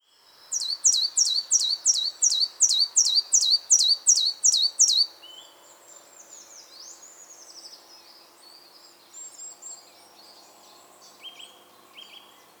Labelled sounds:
Coal Tit (Periparus ater)
- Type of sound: song
- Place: Fridefont, Cantal, Auvergne Rhône-Alpes, France
- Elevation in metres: 800
- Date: 2016-04-10 10:05